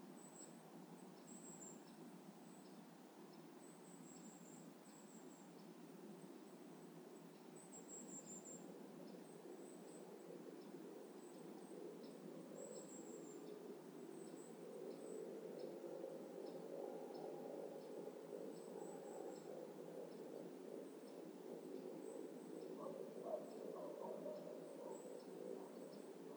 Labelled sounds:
Goldcrest (Regulus regulus)
- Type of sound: call